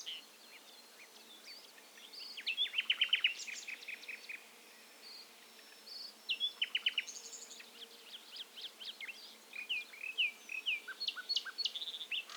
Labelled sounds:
Common Nightingale (Luscinia megarhynchos)
- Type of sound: song